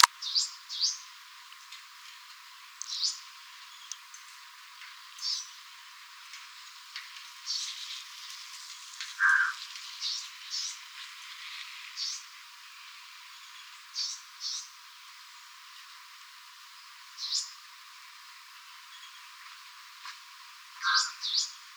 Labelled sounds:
Purple Sunbird (Cinnyris asiaticus)